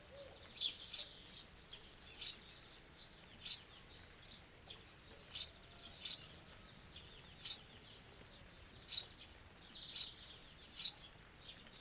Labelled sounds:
Eurasian Tree Sparrow (Passer montanus)